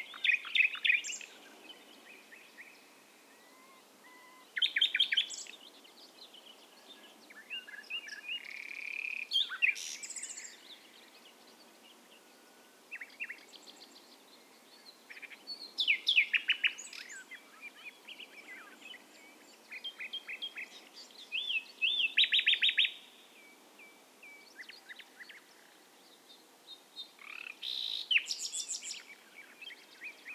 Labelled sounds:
Common Nightingale (Luscinia megarhynchos)
- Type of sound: song